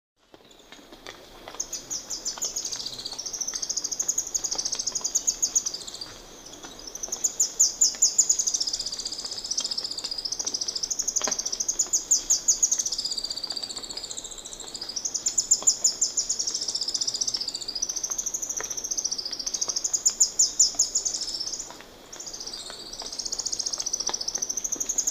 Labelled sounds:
Red-faced Spinetail (Cranioleuca erythrops)
- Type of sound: agitated song
- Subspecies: erythrops
- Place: Esmeraldas: Río Negro Chico, S of Alto Tambo, Ecuador
- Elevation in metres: 1150